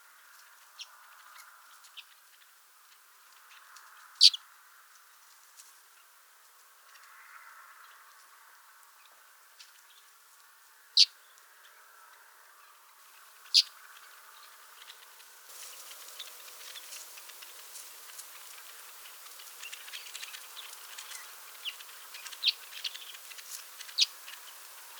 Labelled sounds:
Snow Bunting (Plectrophenax nivalis)